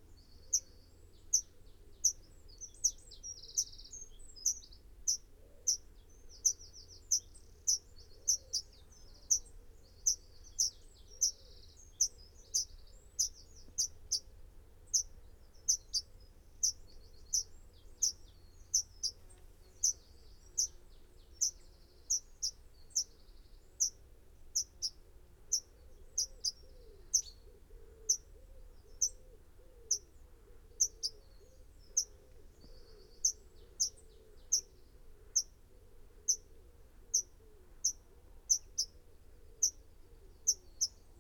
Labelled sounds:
Yellowhammer (Emberiza citrinella)
- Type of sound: call